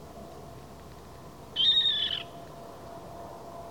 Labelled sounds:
Water Rail (Rallus aquaticus)
- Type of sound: nocturnal flight call
- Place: Hachmühlen, Niedersachsen, Germany
- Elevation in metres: 110
- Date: 2021-04-17 03:16